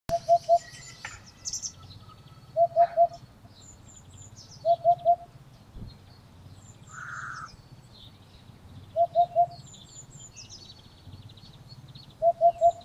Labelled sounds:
Eurasian Hoopoe (Upupa epops)
- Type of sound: song
- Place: Friedrichshof, Dahme-Spreewald, Germany
- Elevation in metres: 40
- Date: 2016-04-13 11:00